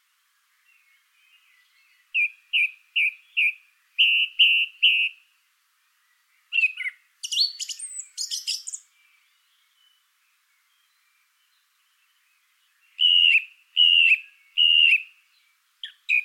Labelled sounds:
Song Thrush (Turdus philomelos)
- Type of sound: song